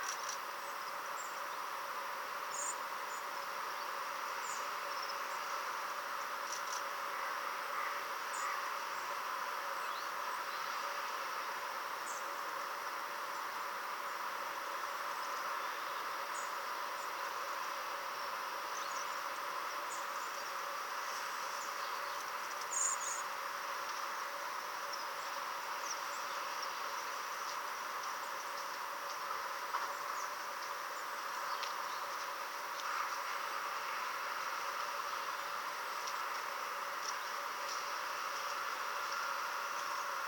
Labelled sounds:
Common Rosefinch (Carpodacus erythrinus)
- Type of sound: call